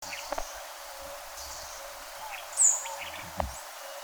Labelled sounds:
Olivaceous Elaenia (Elaenia mesoleuca)
- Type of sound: song
- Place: Nova Viçosa, Bahia, Brazil
- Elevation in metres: 90
- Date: 2017-04-20 07:00
- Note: FCF2059 - Fonoteca Casa da Floresta